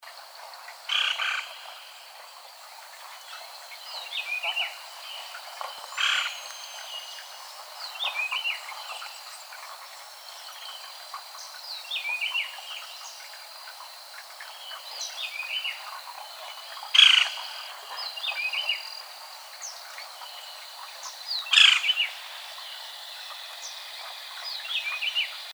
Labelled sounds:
Crimson-mantled Woodpecker (Colaptes rivolii)
- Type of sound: call
- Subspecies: atriceps
- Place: Sacramento Alto, La Paz, BO, Bolivia
- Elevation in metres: 2500
- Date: 2009-09-25 13:00
- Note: Natural vocalizations from a male of a pair foraging in bromeliads in humid temperate forest on steep slope below road